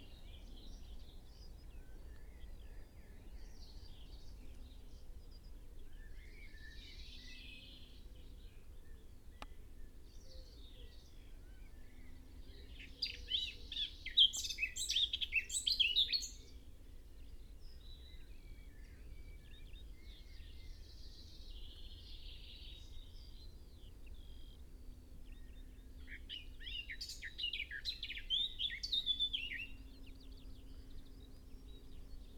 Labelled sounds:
Eurasian Blackcap (Sylvia atricapilla)
- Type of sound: song